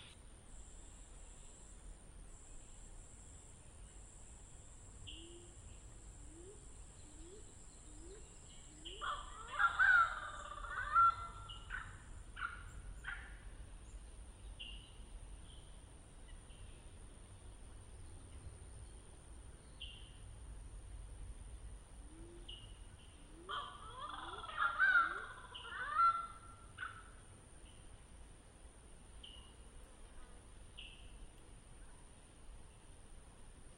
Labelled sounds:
Orange-footed Scrubfowl (Megapodius reinwardt)
- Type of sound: call